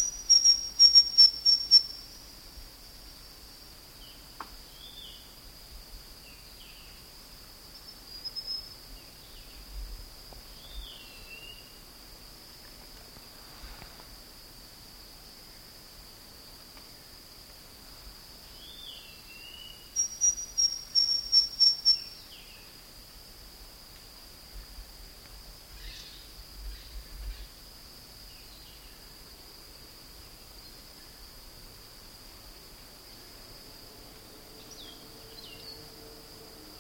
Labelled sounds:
Tawny-backed Fantail (Rhipidura superflua)
- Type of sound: song